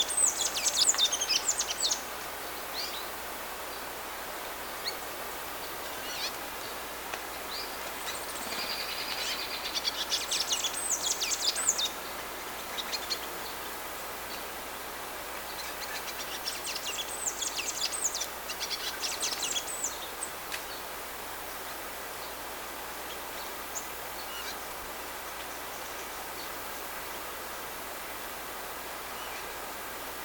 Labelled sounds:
Palm Tanager (Thraupis palmarum)
- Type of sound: song